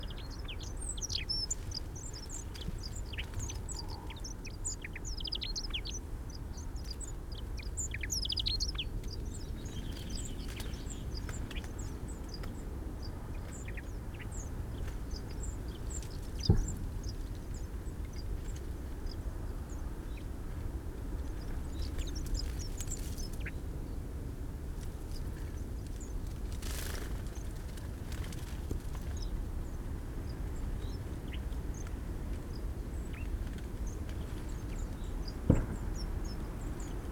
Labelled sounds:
Dunnock (Prunella modularis)
- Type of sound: song
- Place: Ryedale District (near West Lutton), North Yorkshire, England, United Kingdom
- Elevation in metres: 100
- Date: 2011-03-09 08:08